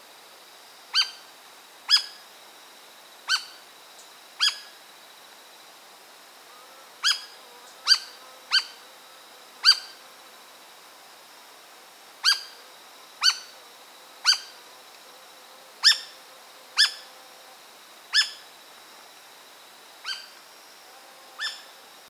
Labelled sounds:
White-eared Myza (Myza sarasinorum)
- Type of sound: call